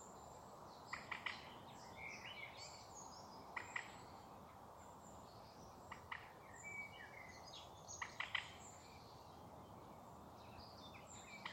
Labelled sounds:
Common Moorhen (Gallinula chloropus)
- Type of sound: alarm call